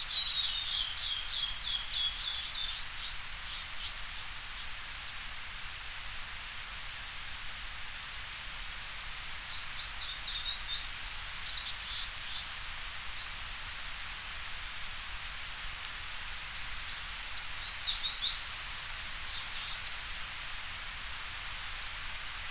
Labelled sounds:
Golden-crowned Warbler (Basileuterus culicivorus)